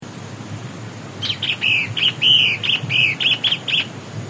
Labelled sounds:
Yellow-bellied Elaenia (Elaenia flavogaster)
- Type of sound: call
- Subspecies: flavogaster
- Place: Santa Rosa; at km 10 along road to Reyes, Beni, Bolivia
- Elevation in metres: 200
- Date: 1998-02-24 8:13